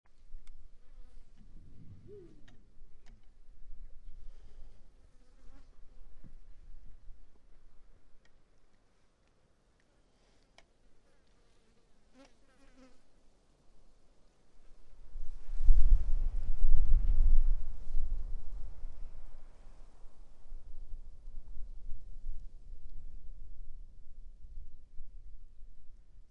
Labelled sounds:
Pharaoh Eagle-Owl (Bubo ascalaphus)
- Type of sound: song
- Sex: male
- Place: near Oued Jenna, Morocco
- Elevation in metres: 340
- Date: 2017-03-12 19:30
- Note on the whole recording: Presumed male (based on the commentary in Undiscovered Owls)